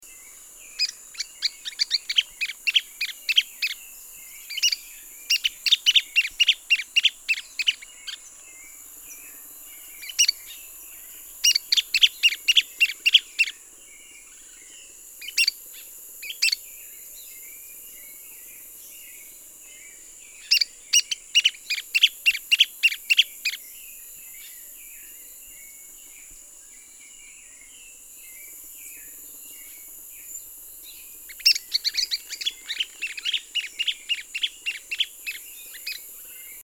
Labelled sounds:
Yellow Tyrannulet (Capsiempis flaveola)
- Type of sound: song
- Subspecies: semiflava
- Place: Las Esquinas Rainforest Lodge, Puntarenas, Costa Rica
- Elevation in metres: 50
- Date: 2011-02-07 10:00